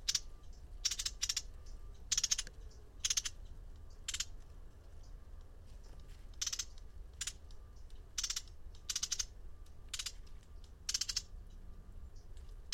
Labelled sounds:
Sinaloa Wren (Thryophilus sinaloa)
- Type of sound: call